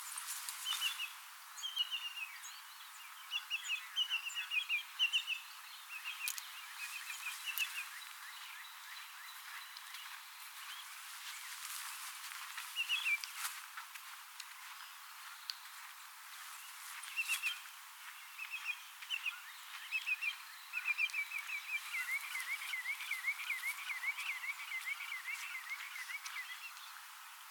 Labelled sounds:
Greater Yellowlegs (Tringa melanoleuca)
- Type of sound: song
- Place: Sandy Hook, Monmouth Co., NJ, United States
- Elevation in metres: 0
- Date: 2022-05-20 07:00